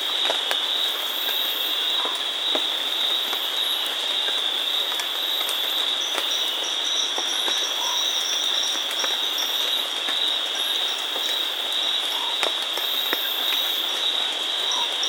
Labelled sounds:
Long-whiskered Owlet (Xenoglaux loweryi)
- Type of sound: song